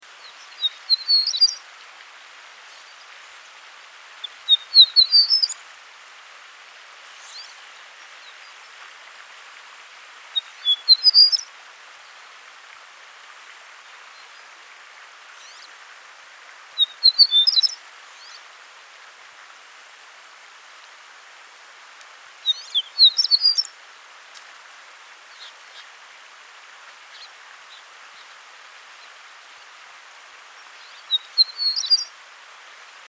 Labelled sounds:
Horned Lark (Eremophila alpestris)
- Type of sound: song
- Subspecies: atlas
- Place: Oukaimeden, High Atlas, Morocco
- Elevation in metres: 2700
- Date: 2009-02-22 08:00